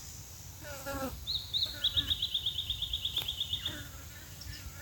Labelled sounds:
Jacky Winter (Microeca fascinans)
- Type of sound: song
- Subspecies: pallida
- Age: adult
- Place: Pine Creek Wastewater Treatment Plant, Victoria Daly Region, Northern Territory, Australia
- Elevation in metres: 200
- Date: 2023-10-14 08:50
- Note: short song phrase